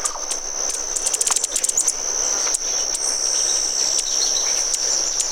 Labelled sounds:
Violet-headed Hummingbird (Klais guimeti)
- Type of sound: call
- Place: Wild Sumaco Lodge, Cantón Archidona, Napo, Ecuador
- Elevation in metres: 1500
- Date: 2024-03-05 14:36